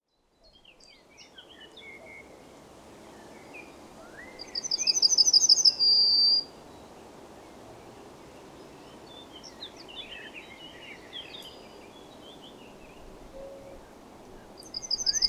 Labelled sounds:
Yellowhammer (Emberiza citrinella)
- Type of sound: song
- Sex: male
- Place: Wrocław, Wrocław, Województwo dolnośląskie, Poland
- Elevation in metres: 120
- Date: 2016-05-16 19:00
- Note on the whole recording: Only noise reduction